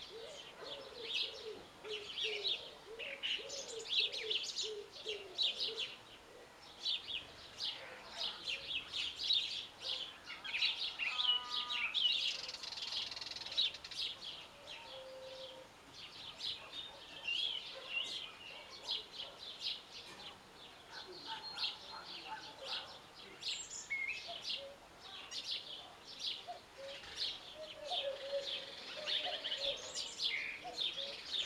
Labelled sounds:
Song Thrush (Turdus philomelos)
- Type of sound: song